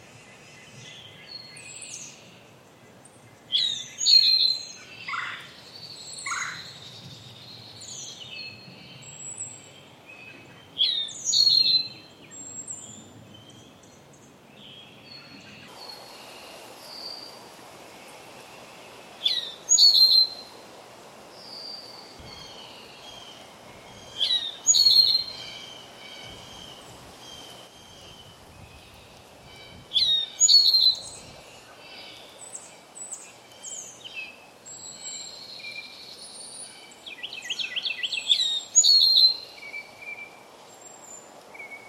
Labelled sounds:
Eastern Towhee (Pipilo erythrophthalmus)
- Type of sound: song
- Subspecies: alleni
- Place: Skidaway Island, Chatham County, GA USA, United States
- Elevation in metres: 05
- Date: 2014-06-08 12:00
- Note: The subspecies "White-eyed" Eastern Towhee is a common breeder on this island and into Coastal South Carolina. It is sometimes erroneously listed as breeding only in the Florida peninsula. This song is one of several vocalizations of this bird which I am attempting to record. It is was in tall shrubbery, unseen , as is often the case. I used modest noise reduction and a very small amount of high pass filtering (161 Hz)